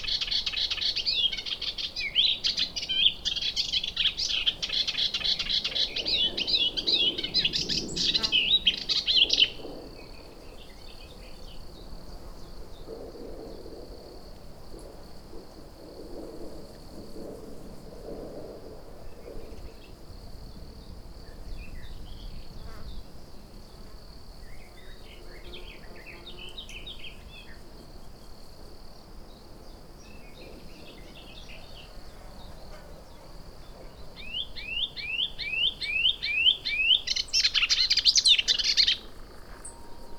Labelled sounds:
Melodious Warbler (Hippolais polyglotta)
- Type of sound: song